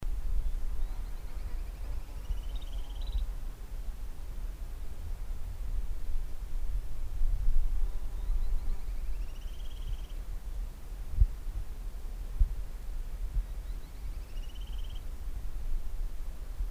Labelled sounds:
White-chinned Thistletail (Asthenes fuliginosa)
- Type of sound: song
- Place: Filo Pamplona, Serrania de los Yariguies, Galan, Santander, 06º38’N, Colombia
- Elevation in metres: 3200
- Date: 2008-06-24 11:00
- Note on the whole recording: Paramo. Response elicited from playback of the nominal subspecies from the Eastern Cordillera (Track in Álvarez et al. 2007)